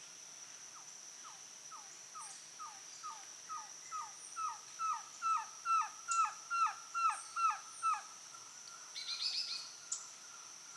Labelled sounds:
Green-backed Trogon (Trogon viridis)
- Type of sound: song
- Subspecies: melanopterus
- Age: adult
- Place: Camacan, Bahia, Brazil
- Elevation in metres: 190
- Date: 2021-07-17 8:30